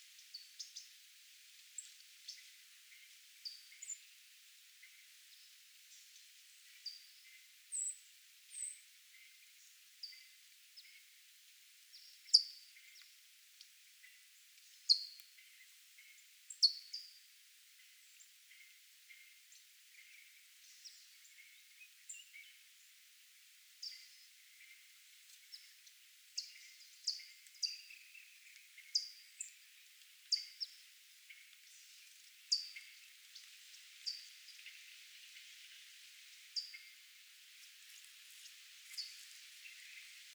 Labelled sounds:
California Towhee (Melozone crissalis)
- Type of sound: call